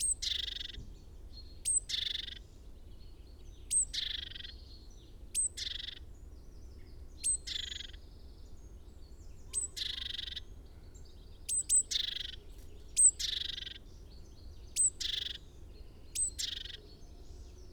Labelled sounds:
Eurasian Blue Tit (Cyanistes caeruleus)
- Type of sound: call